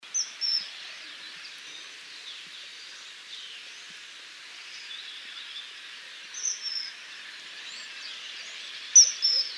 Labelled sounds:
Common Kingfisher (Alcedo atthis)
- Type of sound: call
- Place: Embassament d'Utxesa-Secà, Segrià, Catalunya, Spain
- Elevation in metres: 150
- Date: 2013-11-01 19:19